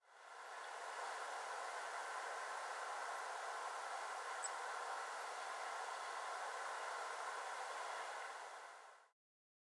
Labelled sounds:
European Robin (Erithacus rubecula)
- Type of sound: nocturnal flight call
- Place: Landsort, Nynäshamn Municipality, Stockholms län, Sweden
- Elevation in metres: 10
- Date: 2021-04-22 01:00